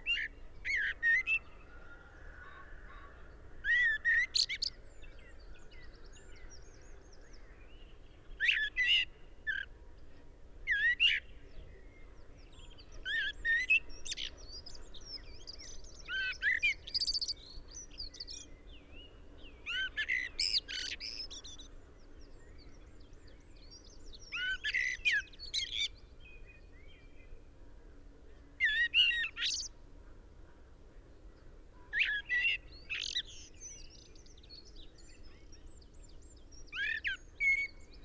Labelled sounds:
Common Blackbird (Turdus merula)
- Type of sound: song